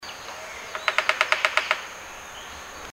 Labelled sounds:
Velasquez's Woodpecker (Melanerpes santacruzi)
- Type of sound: drumming
- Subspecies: dubius
- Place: Tikal National Park, Peten, Guatemala
- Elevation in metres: 240
- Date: 2013-03-10 11:30
- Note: Bird drumming into a dead snag